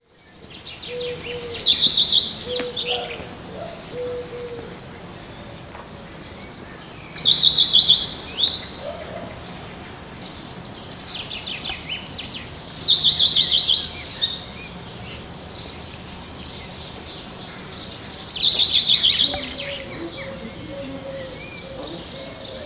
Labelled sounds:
Common Redstart (Phoenicurus phoenicurus)
- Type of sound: song
- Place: Crupet, Belgium
- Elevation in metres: 200
- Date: 2012-05-28 09:30